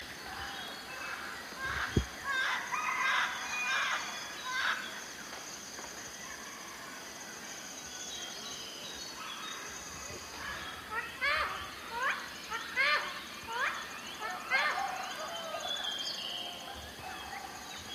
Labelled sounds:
Helmeted Friarbird (Philemon buceroides)
- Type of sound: song
- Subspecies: buceroides
- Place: Laivai, Lautem, East Timor
- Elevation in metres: 60
- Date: 2004-11-06 06:00